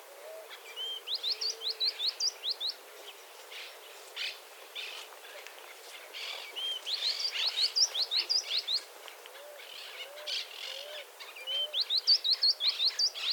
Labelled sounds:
Masked Gnatcatcher (Polioptila dumicola)
- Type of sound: song
- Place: Miramar, San Justo Department, Córdoba Province, Argentina
- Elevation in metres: 70
- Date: 2023-08-02 17:00